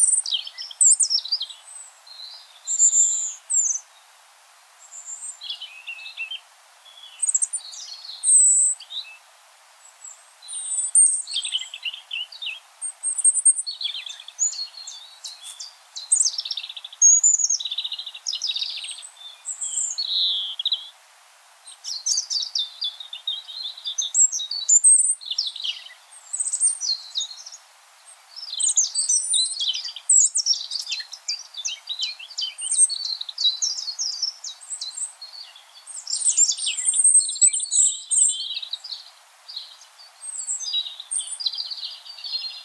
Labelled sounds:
European Robin (Erithacus rubecula)